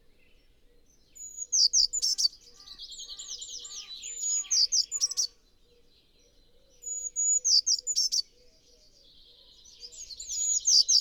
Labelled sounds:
Eurasian Blue Tit (Cyanistes caeruleus)
- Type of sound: call